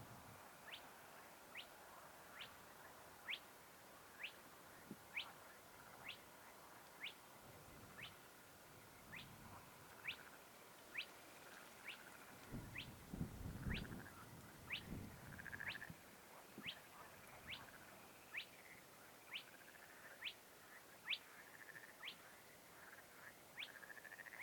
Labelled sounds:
Spotted Crake (Porzana porzana)
- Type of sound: song